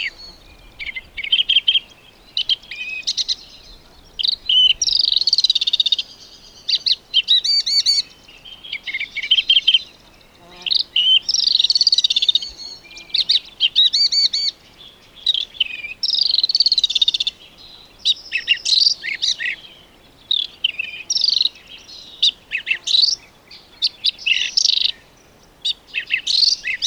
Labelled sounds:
Melodious Lark (Mirafra cheniana)